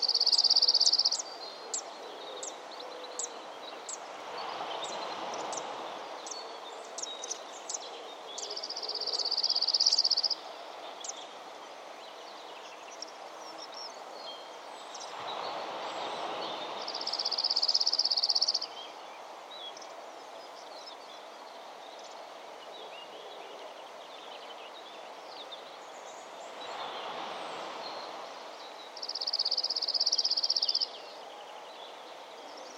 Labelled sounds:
Cirl Bunting (Emberiza cirlus)
- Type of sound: song